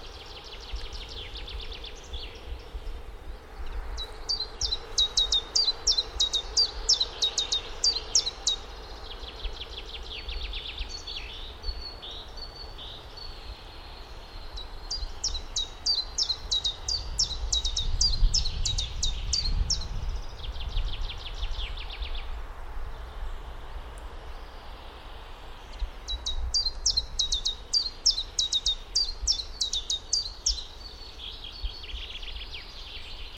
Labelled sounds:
Common Chiffchaff (Phylloscopus collybita)